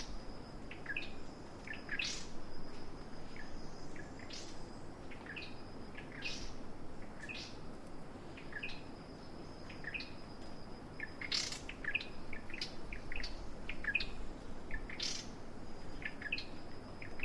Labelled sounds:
Grey-breasted Wood Wren (Henicorhina leucophrys)
- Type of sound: call